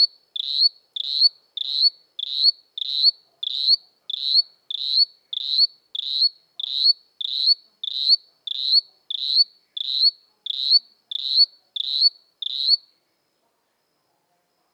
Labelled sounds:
Dalat Bush Warbler (Locustella idonea)
- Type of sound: song